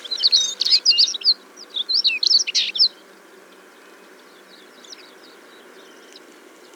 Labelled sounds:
Siberian Stonechat (Saxicola maurus)
- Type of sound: song
- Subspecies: maurus
- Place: Slyudyansky District, Irkutskaya oblast', Russian Federation
- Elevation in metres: 460
- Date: 2019-06-19 06:00